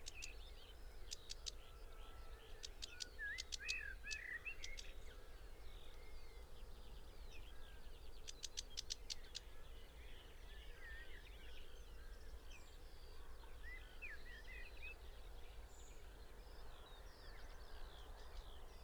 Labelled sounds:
Sedge Warbler (Acrocephalus schoenobaenus)
- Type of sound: song